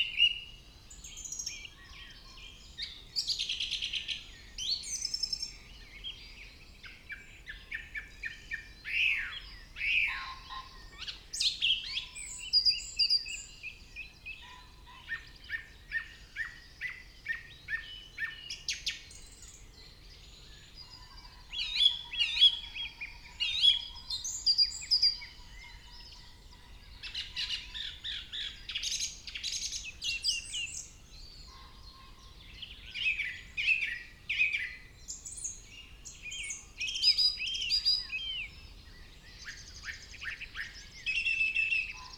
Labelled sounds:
Song Thrush (Turdus philomelos)
- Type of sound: song